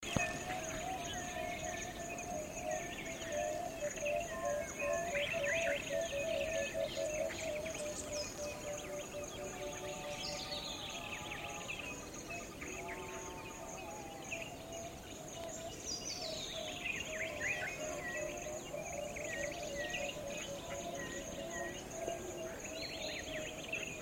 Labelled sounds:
Emerald-spotted Wood Dove (Turtur chalcospilos)
- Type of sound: song
- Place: Sandarusi House, Tiwi, Kwale, South Coast, Kenya
- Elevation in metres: 10
- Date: 2012-10-26 07:00